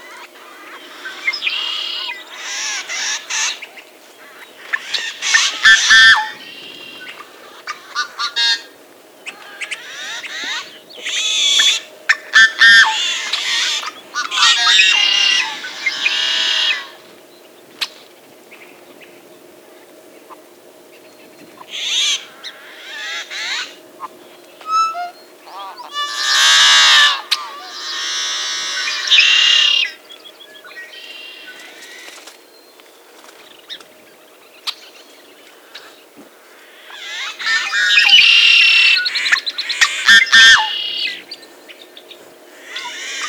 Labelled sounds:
Yellow-headed Blackbird (Xanthocephalus xanthocephalus)
- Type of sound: song
- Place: Brewster, Douglas County, Washington, United States
- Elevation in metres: 850
- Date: 2020-05-09 6:38